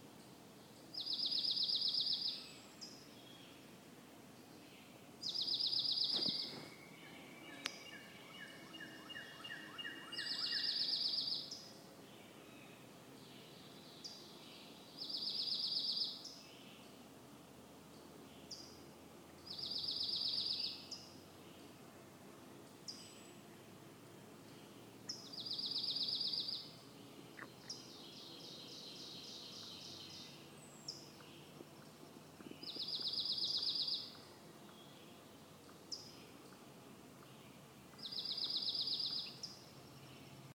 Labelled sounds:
Dark-eyed Junco (Junco hyemalis)
- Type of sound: song